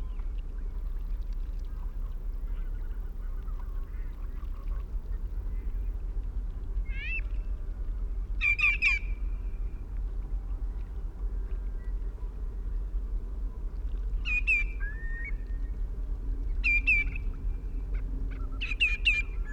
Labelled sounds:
Common Greenshank (Tringa nebularia)
- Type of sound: call